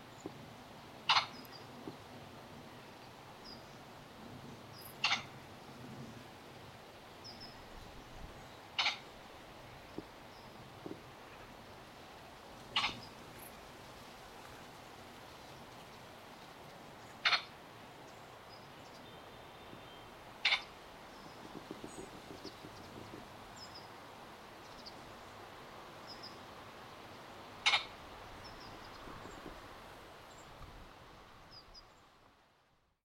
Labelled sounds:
Common Pheasant (Phasianus colchicus)
- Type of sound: call